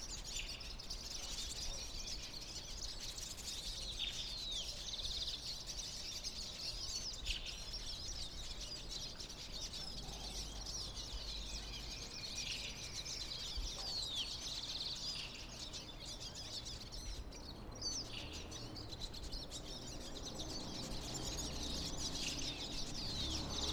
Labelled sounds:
Hooded Siskin (Spinus magellanicus)